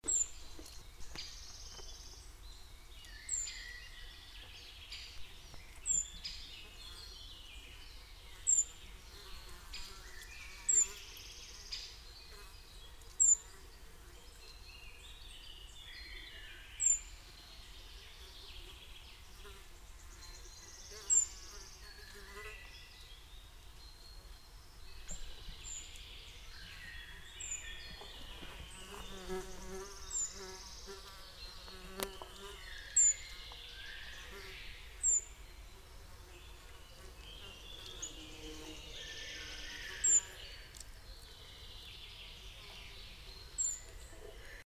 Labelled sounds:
Eurasian Treecreeper (Certhia familiaris)
- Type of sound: alarm call
- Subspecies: familiaris
- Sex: female
- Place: Leoncin, Poland
- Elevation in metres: 80
- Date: 2014-06-05 16:00
- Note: By the fledgling, sexing by size in the presence of male